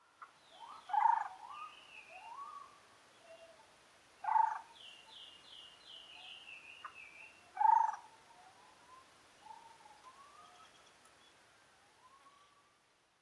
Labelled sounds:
Lineated Barbet (Psilopogon lineatus)
- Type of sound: call
- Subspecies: hodgsoni
- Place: Bang Phra reservoir, Chon Buri, Thailand
- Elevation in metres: 30
- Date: 2016-05-22 13:00
- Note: Calling 3 times, before flying off